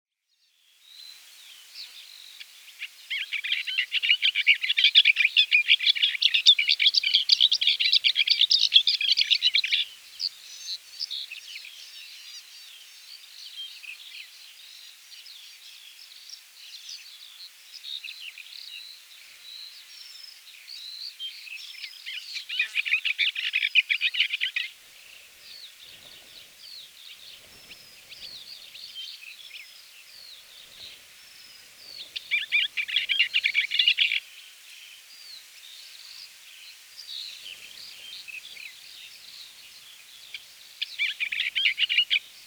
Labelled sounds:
Booted Warbler (Iduna caligata)
- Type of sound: Song
- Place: Akchi, Alakol lake, Kazakhstan
- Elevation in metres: 360
- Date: 2013-07-08 10:20